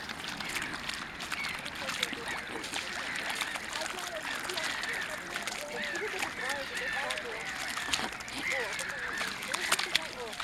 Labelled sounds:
Mute Swan (Cygnus olor)
- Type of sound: call